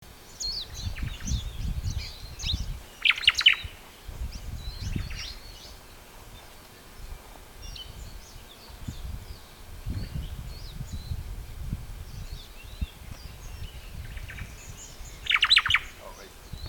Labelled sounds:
Omao (Myadestes obscurus)
- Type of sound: call
- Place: Hakalau NWR, E slope Mauna Kea, Hawai'i (Big Island), HA, United States
- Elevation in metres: 1900
- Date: 2010-06-16 13:00